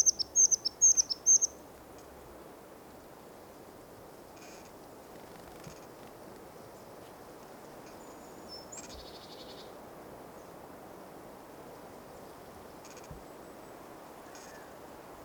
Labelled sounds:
European Crested Tit (Lophophanes cristatus)